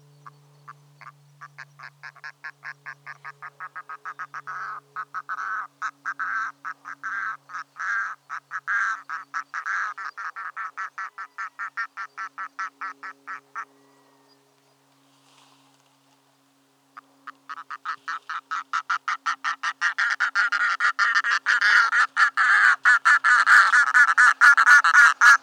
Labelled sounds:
Red-throated Loon (Gavia stellata)